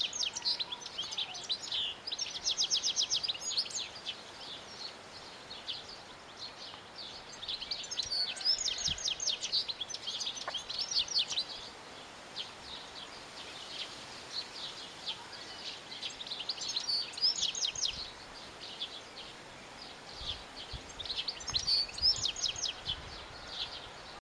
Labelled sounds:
European Goldfinch (Carduelis carduelis)
- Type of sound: song